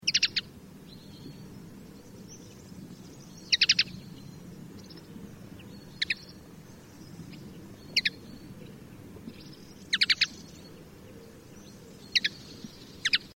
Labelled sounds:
Common Linnet (Linaria cannabina)
- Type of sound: call
- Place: Bellaguarda, Les Garrigues, Catalunya, Spain
- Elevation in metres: 650
- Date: 2016-03-22 08:29